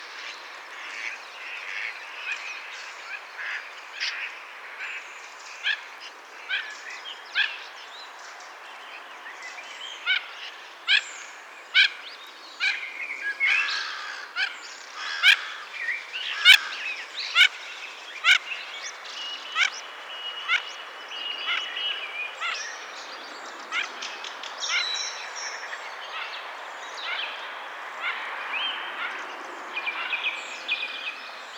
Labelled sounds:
Mandarin Duck (Aix galericulata)
- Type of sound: flight call
- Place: Gif-sur-Yvette, Essonne, Île-de-France, France
- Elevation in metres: 70
- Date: 2020-01-11 08:30